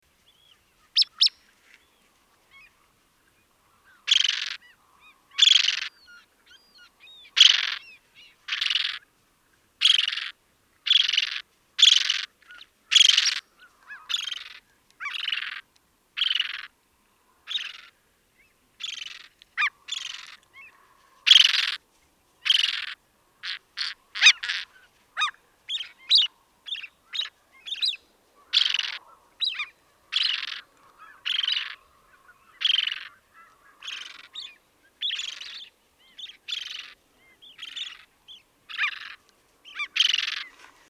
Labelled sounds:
Aleutian Tern (Onychoprion aleuticus)
- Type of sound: call
- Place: Kalsin Bay, Kodiak Island, Alaska, United States
- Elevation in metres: 0
- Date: 2013-06-16 21:15
- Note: calls from a group of eight or so birds mobbing a pair of Mew Gulls that were flying near their colony, located in a grassy area just off a gravel beach